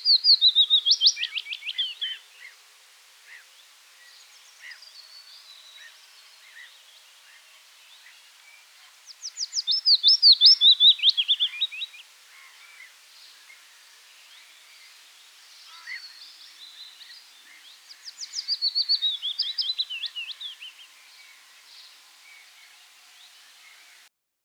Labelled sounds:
Willow Warbler (Phylloscopus trochilus)
- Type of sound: song